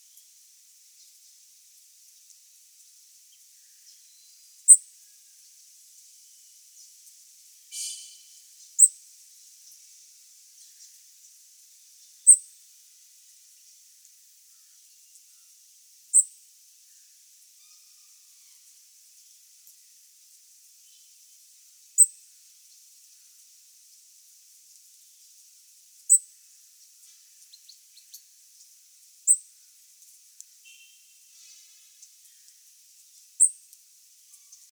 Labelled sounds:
Pied Thrush (Geokichla wardii)
- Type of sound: call